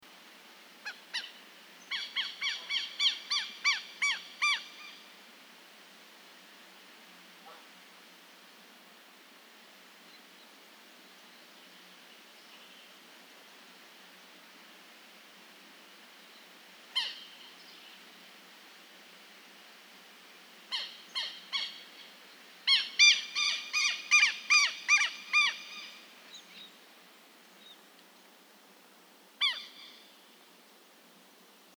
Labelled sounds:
Southern Lapwing (Vanellus chilensis)
- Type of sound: flight call
- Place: Rebio Tinguá, Nova Iguaçu, RJ, Brazil
- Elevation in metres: 90
- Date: 2018-06-06 12:00
- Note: Spontaneous song. Three birds in flight